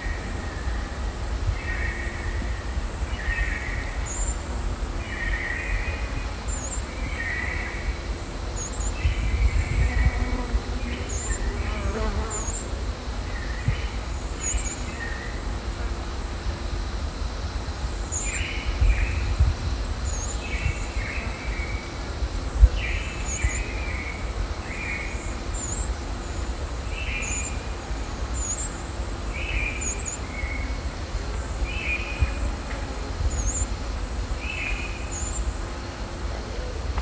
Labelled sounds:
Finsch's Pygmy Parrot (Micropsitta finschii)
- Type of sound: call